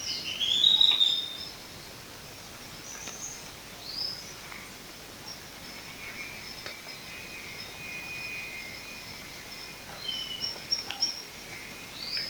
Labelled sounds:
Speckled Nightingale-Thrush (Catharus maculatus)
- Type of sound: song